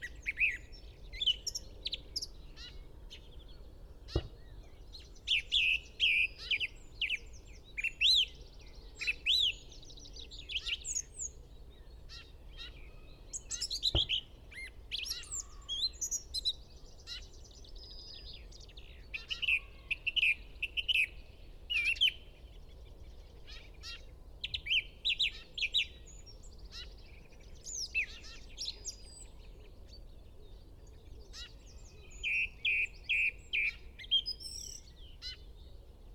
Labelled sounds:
Song Thrush (Turdus philomelos)
- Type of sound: song